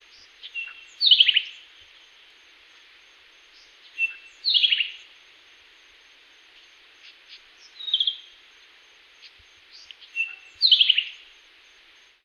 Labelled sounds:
Brown Thornbill (Acanthiza pusilla)
- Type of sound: call, song
- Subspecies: pusilla
- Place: Barrington Tops, New South Wales, Australia
- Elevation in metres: 1400
- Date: 2017-01-14 14:00